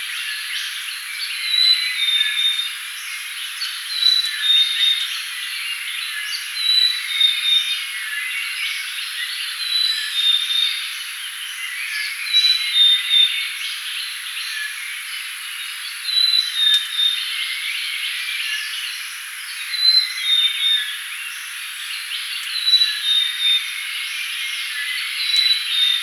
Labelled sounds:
Swynnerton's Robin (Swynnertonia swynnertoni)
- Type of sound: song